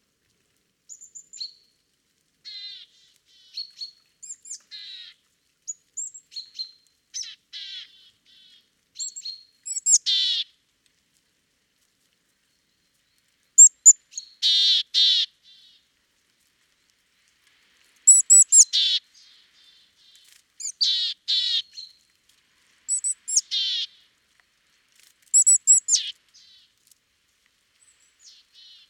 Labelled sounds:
Willow Tit (Poecile montanus)
- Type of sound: call